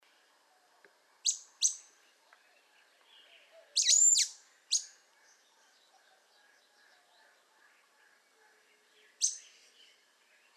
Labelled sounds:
Sulphur-bellied Flycatcher (Myiodynastes luteiventris)
- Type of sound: call
- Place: Minas Nuevas, Álamos, Sonora, Mexico
- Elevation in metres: 500
- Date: 2018-07-20 07:50